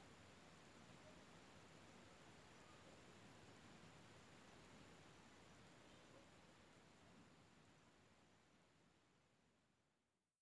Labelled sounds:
Tawny Owl (Strix aluco)
- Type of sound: call